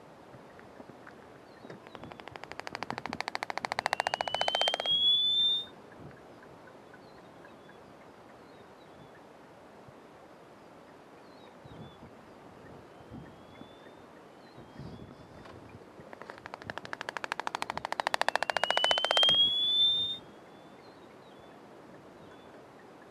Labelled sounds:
Eastern Clapper Lark (Mirafra fasciolata)
- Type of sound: flight call
- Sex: male
- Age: adult
- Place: Makana Local Municipality, Western District, Eastern Cape, South Africa
- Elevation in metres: 340
- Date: 2020-02-15 09:30